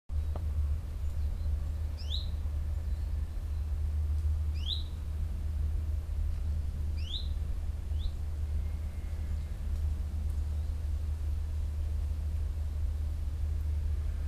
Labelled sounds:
Common Chiffchaff (Phylloscopus collybita)
- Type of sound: call
- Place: Dahme-Spreewald (near Heidesee), Brandenburg, Germany
- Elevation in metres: 30
- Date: 2013-07-28 14:55